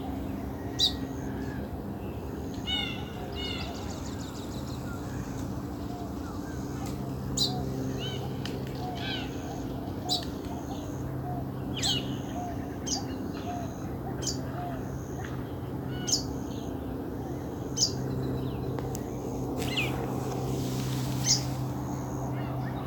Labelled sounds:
Red-headed Myzomela (Myzomela erythrocephala)
- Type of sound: call
- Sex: male
- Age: adult
- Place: Tiwi, City of Darwin, Northern Territory, Australia
- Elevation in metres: 10
- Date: 2022-08-15 07:16
- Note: single individual vocalising while foraging